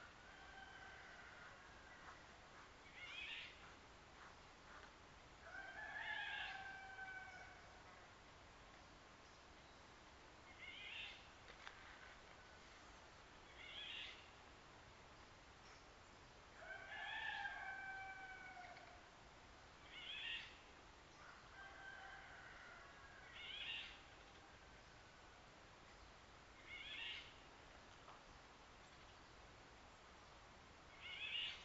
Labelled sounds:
Eurasian Golden Oriole (Oriolus oriolus)
- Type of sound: alarm call